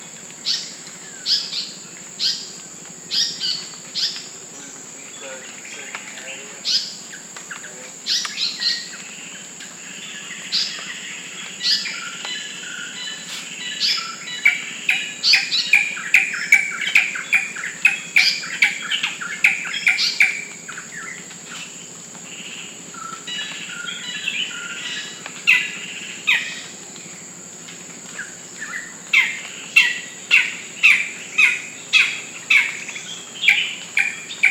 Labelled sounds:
Amur Paradise Flycatcher (Terpsiphone incei)
- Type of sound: call
- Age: adult
- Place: Jelutong Tower, Central Catchment Nature Reserve, Singapore
- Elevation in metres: 30
- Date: 2023-11-17 08:00